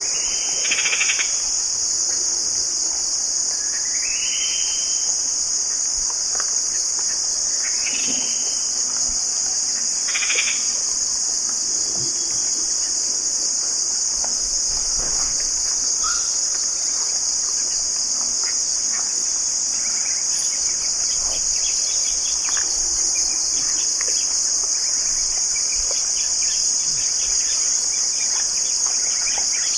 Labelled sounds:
Moluccan Cuckooshrike (Coracina atriceps)
- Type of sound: call, song
- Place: Weda, Central Halmahera, North Maluku, Indonesia
- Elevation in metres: 80
- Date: 2014-09-22 10:00